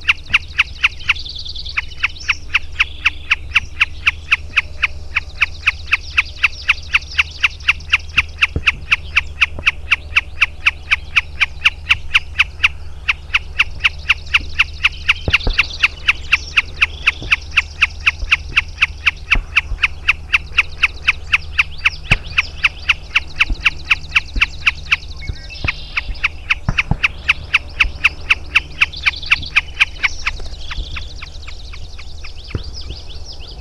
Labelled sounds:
Wilson's Snipe (Gallinago delicata)
- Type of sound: call